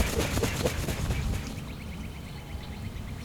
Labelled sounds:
Black Vulture (Coragyps atratus)
- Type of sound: wing noise
- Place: TM Goodwin WMA, Brevard County, Florida, United States
- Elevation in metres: 10
- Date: 2019-04-02 10:00
- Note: Bird taking off from a dead palm at the edge of grassy marsh